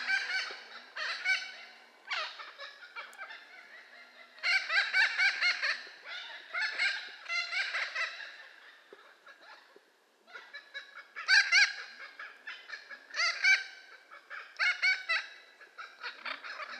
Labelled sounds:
Thick-billed Parrot (Rhynchopsitta pachyrhyncha)
- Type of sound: call